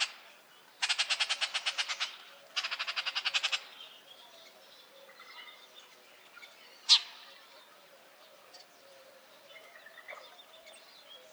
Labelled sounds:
Scott's Oriole (Icterus parisorum)